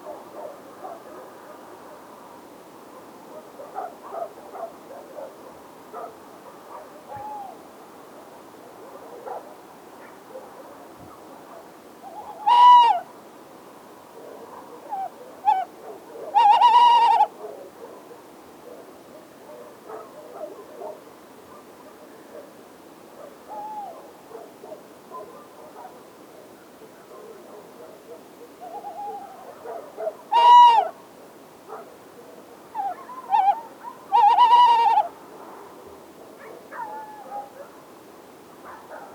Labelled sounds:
Tawny Owl (Strix aluco)